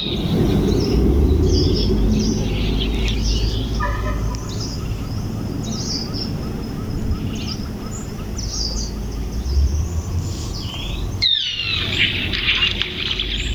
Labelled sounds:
Lizard Buzzard (Kaupifalco monogrammicus)